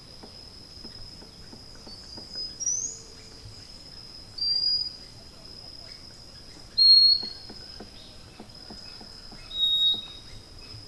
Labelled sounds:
Southern Nightingale-Wren (Microcerculus marginatus)
- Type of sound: song